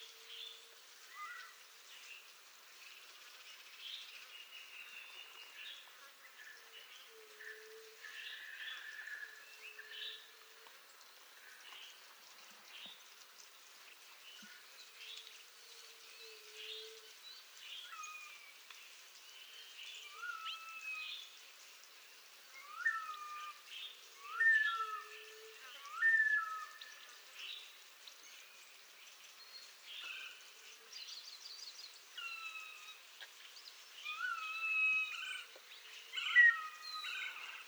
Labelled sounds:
Grey Hawk (Buteo plagiatus)
- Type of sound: song